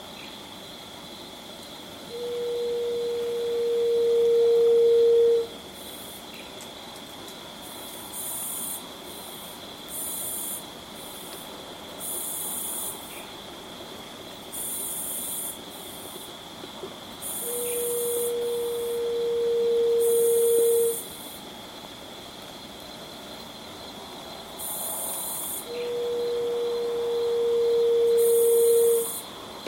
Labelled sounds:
Buff-spotted Flufftail (Sarothrura elegans)
- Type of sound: call
- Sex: male
- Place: Grahamstown, Western District, Eastern Cape, South Africa
- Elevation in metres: 550
- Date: 2016-10-31 21:00
- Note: Advertising call of male bird given from an elevated perch